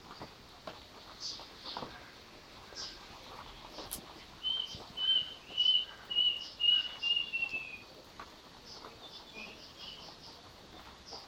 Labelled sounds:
Plaintive Cuckoo (Cacomantis merulinus)